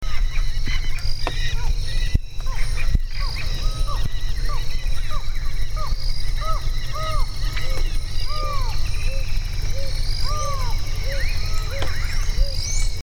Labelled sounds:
Collared Forest Falcon (Micrastur semitorquatus)
- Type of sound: song
- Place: Alto Alegre do Pindaré, Maranhao, Brazil
- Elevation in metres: 20
- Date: 2011-07-08 06:30